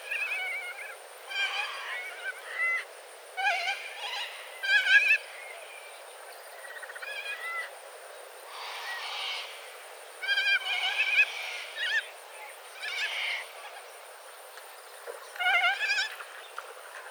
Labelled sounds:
Little Corella (Cacatua sanguinea)
- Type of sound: call